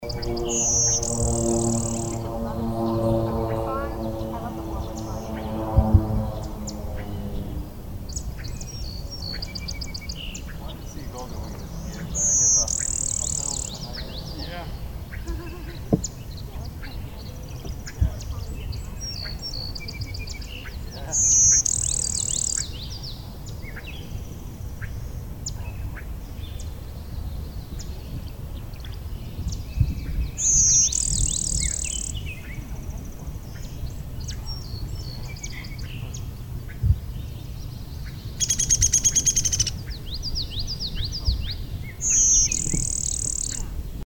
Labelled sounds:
Blue-winged Warbler (Vermivora cyanoptera)
- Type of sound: song
- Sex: male
- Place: Heald Street Orchard, Pepperell, Middlesex County, Massachusetts, United States
- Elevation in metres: 130
- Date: 2017-05-27 10:30
- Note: Normalized, light noise reduction and shortened from orginal recording. Habitat is non-working legacy apple orchard